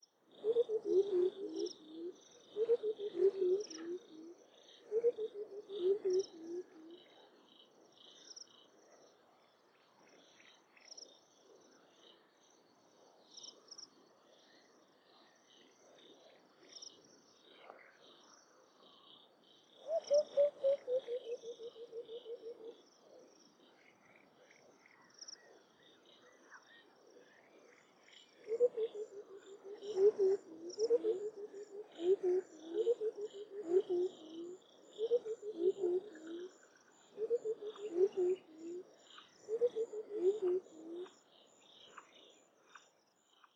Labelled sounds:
Senegal Coucal (Centropus senegalensis)
- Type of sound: song
- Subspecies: senegalensis
- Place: Wulki Farm, Careysburg, Montserrado, Liberia
- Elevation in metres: 30
- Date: 2015-08-24 08:00
- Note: 2 or 3 birds together